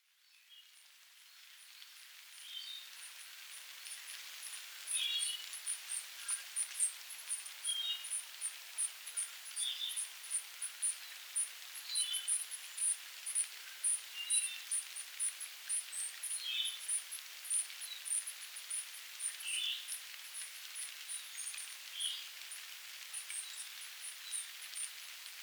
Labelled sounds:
Ochre-breasted Brushfinch (Atlapetes semirufus)
- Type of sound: call, song
- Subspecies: majusculus
- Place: Finca Buenos Aires, Vereda Los Alpes, Recetor, Casanare, Colombia
- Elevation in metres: 2050
- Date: 2015-04-11 07:20